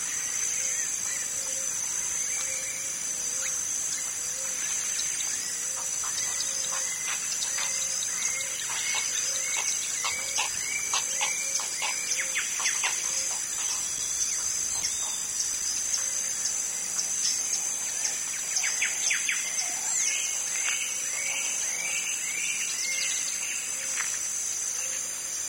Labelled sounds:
White-eyed Attila (Attila bolivianus)